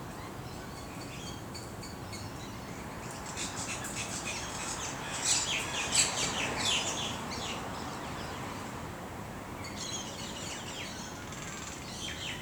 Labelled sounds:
Common Myna (Acridotheres tristis)